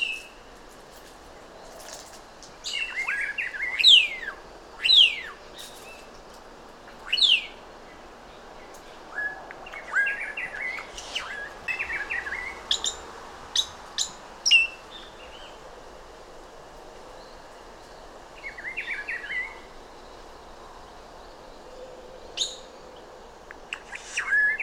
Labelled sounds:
Melodious Blackbird (Dives dives)